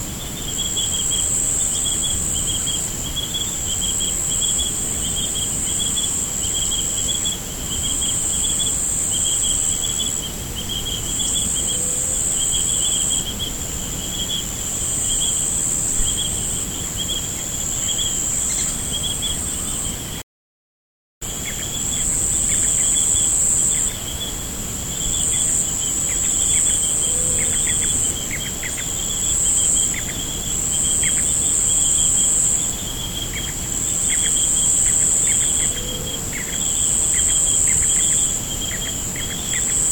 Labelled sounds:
Northern White-fringed Antwren (Formicivora intermedia)